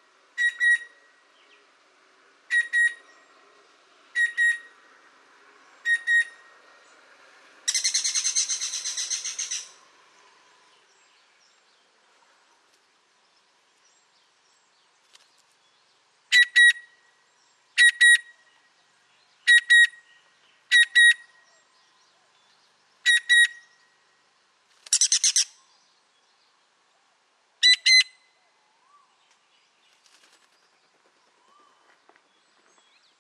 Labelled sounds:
Chestnut-winged Cuckoo (Clamator coromandus)